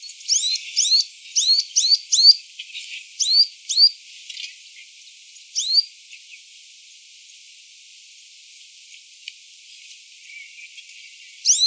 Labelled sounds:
Winding Cisticola (Cisticola marginatus)
- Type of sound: call
- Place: Babati, Arusha Region, Tanzania
- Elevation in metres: 950
- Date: 2018-06-09 10:30
- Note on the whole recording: At the edge of the lake. Thank you for help Bernard ID by James Bradley